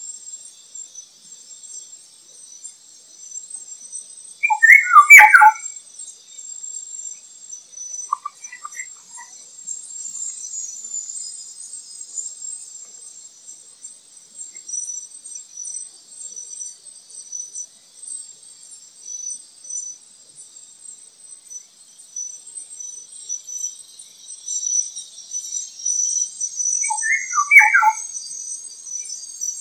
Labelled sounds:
Black-bellied Wren (Pheugopedius fasciatoventris)
- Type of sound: call, song
- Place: Golfito, Provincia de Puntarenas, Costa Rica
- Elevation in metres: 120
- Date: 2016-09-16 08:00
- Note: the recording volume was increased and the background noise was reduced. the beginning and end of this file was cropped but the period between calls was left as recorded. Habitat: dense weedy area in open patch of second growth forest. Behaviour: what i assume to be the birds (2 wren like birds 1 defiantly had a white throat but not a confirmed ID) pair seen together very briefly then separated (1 flew to other side of trail) they only began this song after being separated and after calling. only one individual was thought to be singing good light